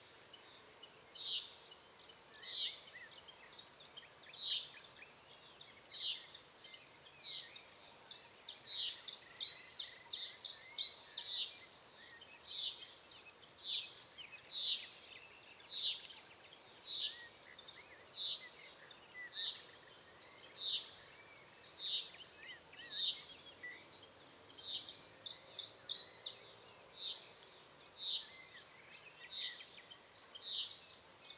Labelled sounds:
Common Chiffchaff (Phylloscopus collybita)
- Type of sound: song